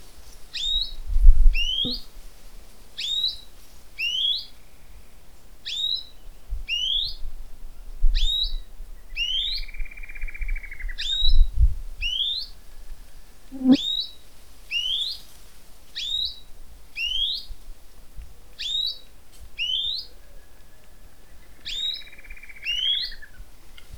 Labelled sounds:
Ochre-cheeked Spinetail (Synallaxis scutata)
- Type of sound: song
- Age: adult
- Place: Santa Rita do Novo Destino, Goiás, Chácara Jayrson, Brazil
- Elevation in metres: 500
- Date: 2021-02-04 7:30